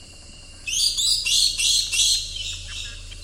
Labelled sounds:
Black Lory (Chalcopsitta atra)
- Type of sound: call
- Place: Sorong Timur, Kota Sorong, Papua Barat, Indonesia
- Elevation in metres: 140
- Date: 2017-09-09 15:00